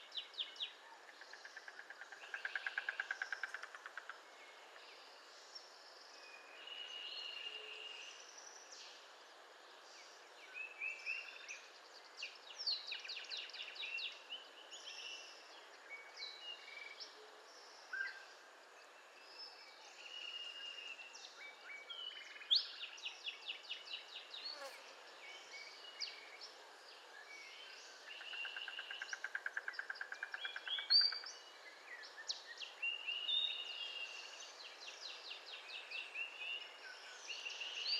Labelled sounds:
Yellow-billed Cuckoo (Coccyzus americanus)
- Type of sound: call